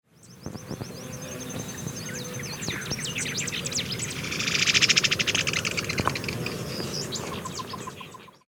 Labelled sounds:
Necklaced Spinetail (Synallaxis stictothorax)
- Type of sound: call
- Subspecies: stictothorax
- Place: Guayas: 3 km E Pacoa Beach, Ecuador
- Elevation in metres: 10
- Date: 2002-03-09 06:35